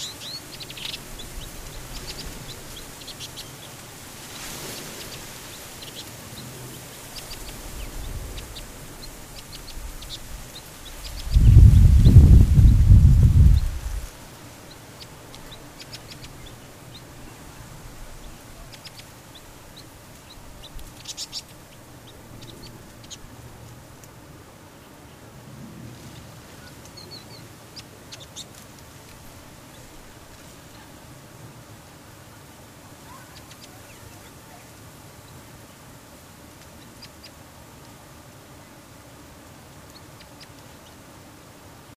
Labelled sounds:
Vinous-throated Parrotbill (Sinosuthora webbiana)
- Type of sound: call